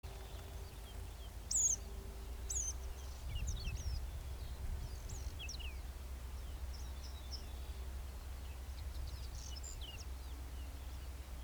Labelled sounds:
Red-throated Pipit (Anthus cervinus)
- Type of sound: call
- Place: Sursky District, Ulyanovskaya oblast', Russian Federation
- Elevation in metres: 110
- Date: 2019-05-22 06:00